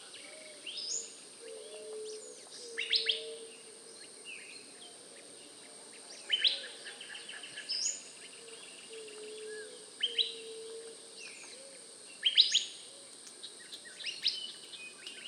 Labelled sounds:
Pacific-slope Flycatcher (Empidonax difficilis)
- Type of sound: call